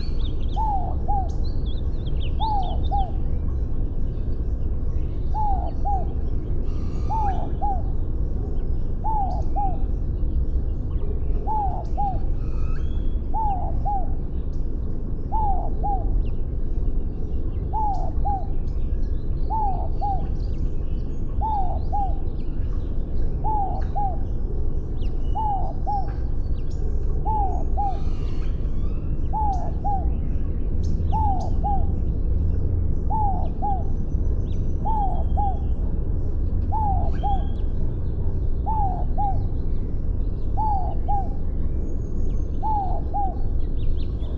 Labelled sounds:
Inca Dove (Columbina inca)
- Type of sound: song